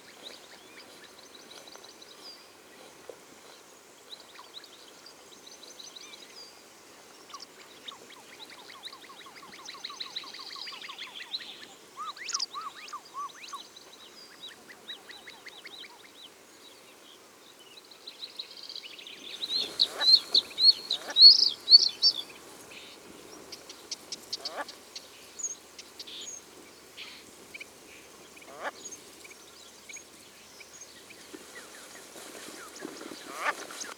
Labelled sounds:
Common Shelduck (Tadorna tadorna)